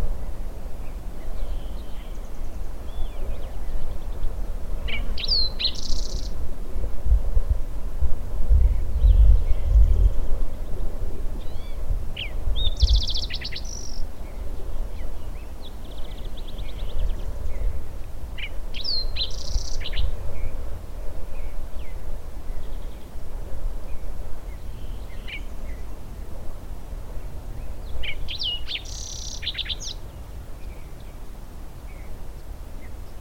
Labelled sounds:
Green-tailed Towhee (Pipilo chlorurus)
- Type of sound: song